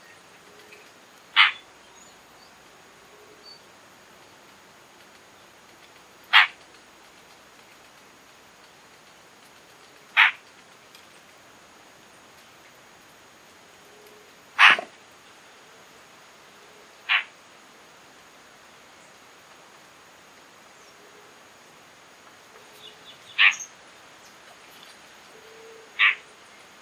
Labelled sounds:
Henna-capped Foliage-gleaner (Clibanornis rectirostris)
- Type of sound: call
- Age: adult
- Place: Goiânia, Goiás, Fazenda Lageado, Brazil
- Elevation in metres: 900
- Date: 2022-07-01 10:28